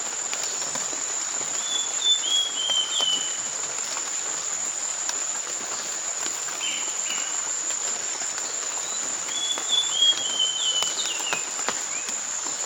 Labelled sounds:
Blue-black Grosbeak (Cyanoloxia cyanoides)
- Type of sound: song